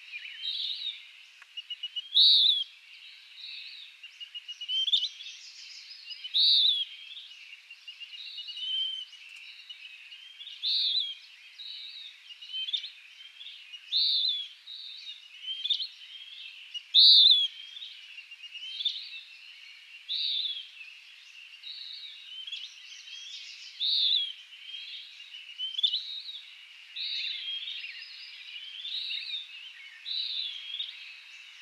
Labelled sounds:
Western Wood Pewee (Contopus sordidulus)
- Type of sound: dawn song